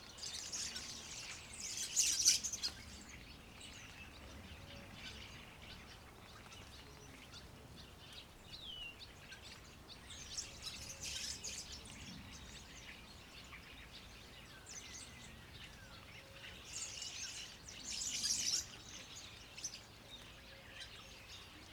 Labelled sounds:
Common Starling (Sturnus vulgaris)
- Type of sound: call